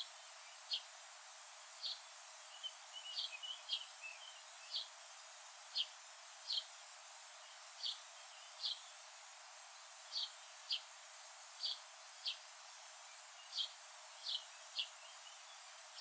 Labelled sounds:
Eurasian Tree Sparrow (Passer montanus)